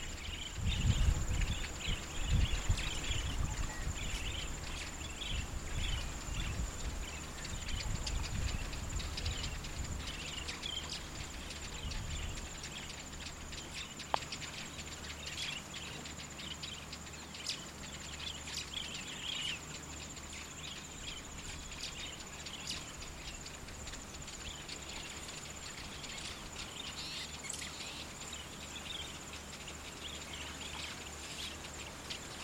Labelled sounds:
White-throated Bee-eater (Merops albicollis)